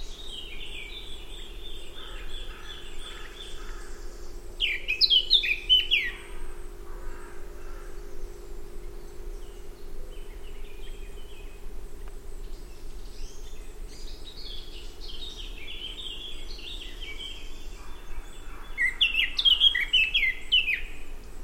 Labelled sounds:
Eurasian Blackcap (Sylvia atricapilla)
- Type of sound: song